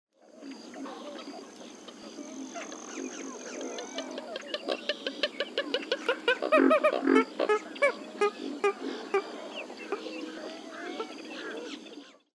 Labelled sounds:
Purple Gallinule (Porphyrio martinica)
- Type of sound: call, flight call
- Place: Orlando Wetlands, Christmas, Orange County, Florida, United States
- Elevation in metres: 0
- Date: 2014-03-23 09:30
- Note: numerous coots and frogs in background a bird calls in flight and after landing